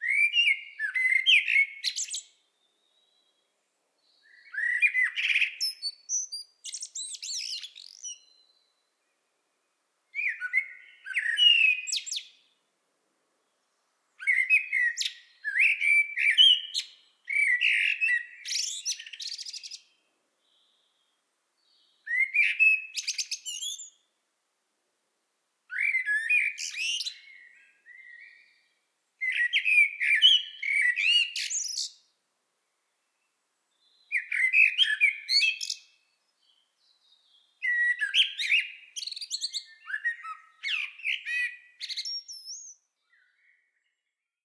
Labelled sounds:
Common Blackbird (Turdus merula)
- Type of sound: song